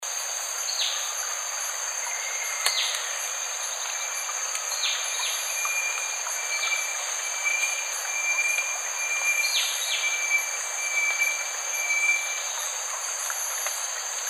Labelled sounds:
Rondonia Bushbird (Clytoctantes atrogularis)
- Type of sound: song
- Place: Igarapé São João, Campos Amazônicos NP, Machadinho d'Oeste, Rondônia, Brazil
- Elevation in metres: 100
- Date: 2015-07-12 08:06
- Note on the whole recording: Song from a female in response to playback